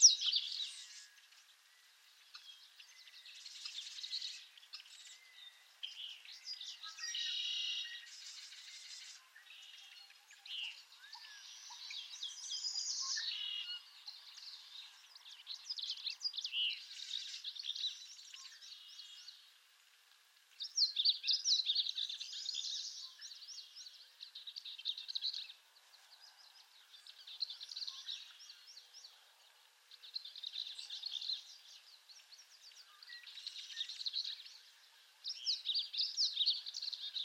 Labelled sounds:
Common Yellowthroat (Geothlypis trichas)